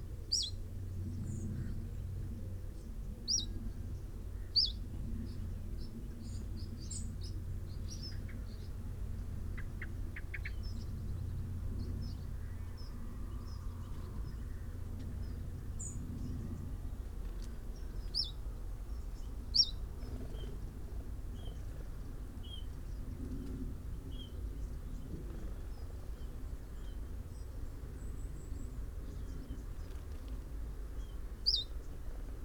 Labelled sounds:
Common Chiffchaff (Phylloscopus collybita)
- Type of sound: call